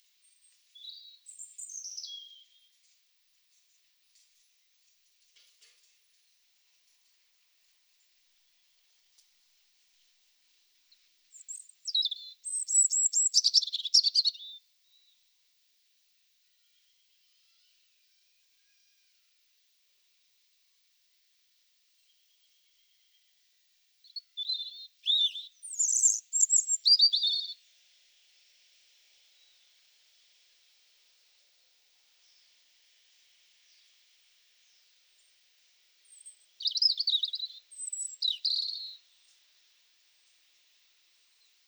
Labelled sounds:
European Robin (Erithacus rubecula)
- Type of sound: song
- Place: Botanical Garden (near Nantes), Loire-Atlantique, Pays de la Loire, France
- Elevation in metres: 10
- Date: 2024-01-19 08:51